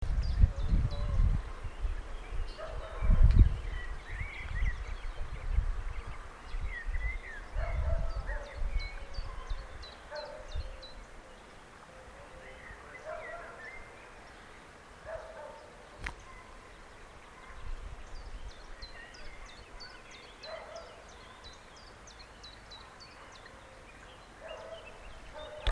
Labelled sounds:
Common Chiffchaff (Phylloscopus collybita)
- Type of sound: song
- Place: Lukavice, Šumperk, Olomoucký kraj, Czech Republic
- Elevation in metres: 50
- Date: 2019-04-20 09:00